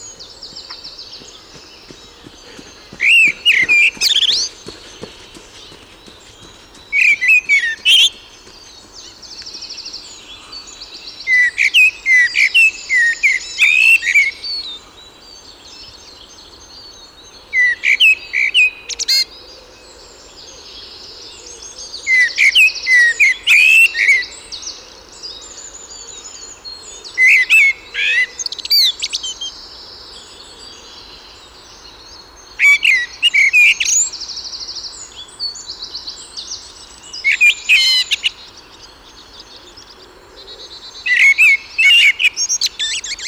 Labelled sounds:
Common Blackbird (Turdus merula)
- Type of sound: song